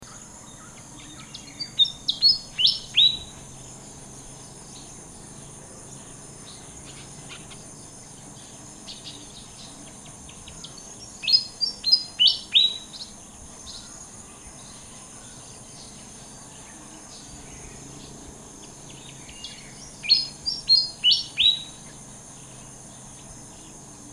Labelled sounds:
Malaysian Pied Fantail (Rhipidura javanica)
- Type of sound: song
- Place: Kinabatangan District (near Kinabatangan), Bahagian Sandakan, Sabah, Malaysia
- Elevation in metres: 20
- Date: 2022-05-30 06:30